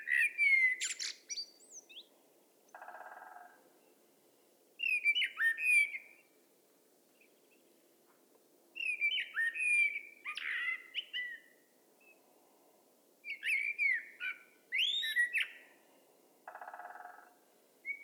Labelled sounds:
Common Blackbird (Turdus merula)
- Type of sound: song